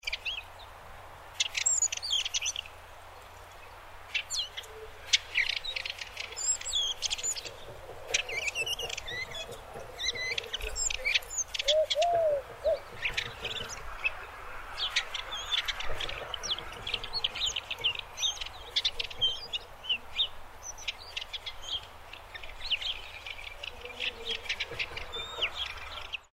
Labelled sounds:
Tristram's Warbler (Curruca deserticola)
- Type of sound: song
- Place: Lac Yasmina, Morocco
- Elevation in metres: 739
- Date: 2011-02-15 16:14